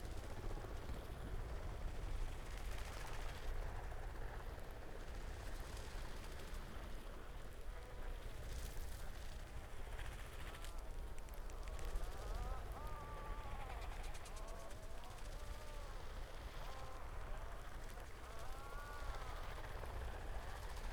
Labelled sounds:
Atlantic Puffin (Fratercula arctica)